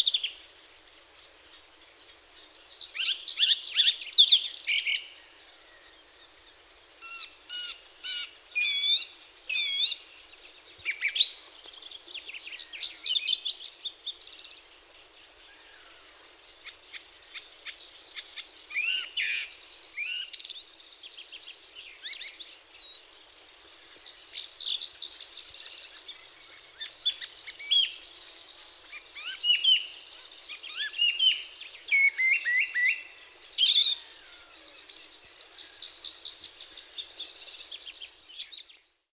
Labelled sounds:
Song Thrush (Turdus philomelos)
- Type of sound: song